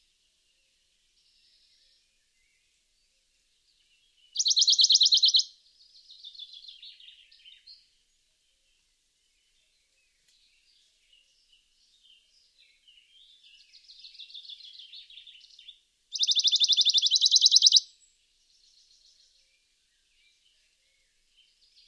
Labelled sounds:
Western Bonelli's Warbler (Phylloscopus bonelli)
- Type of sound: song